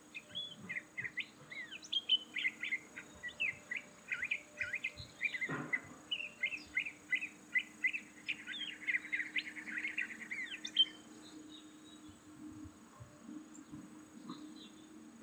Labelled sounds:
Curve-billed Thrasher (Toxostoma curvirostre)
- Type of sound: song